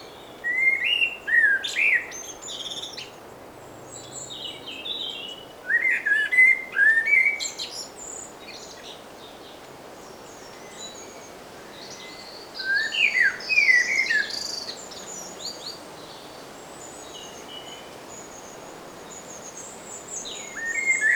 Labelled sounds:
Common Blackbird (Turdus merula)
- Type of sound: song